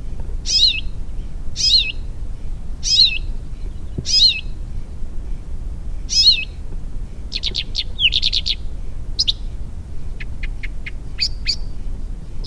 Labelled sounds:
Blyth's Reed Warbler (Acrocephalus dumetorum)
- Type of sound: song